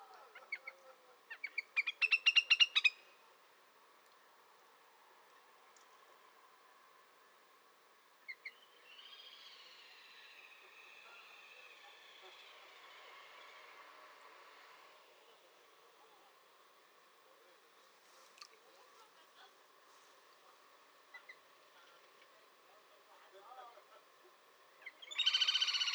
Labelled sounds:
Little Grebe (Tachybaptus ruficollis)
- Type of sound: call
- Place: Arrondissement de Rouen (near Rives-en-Seine), Seine-Maritime, Normandie, France
- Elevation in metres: 10
- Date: 2022-05-20 22:42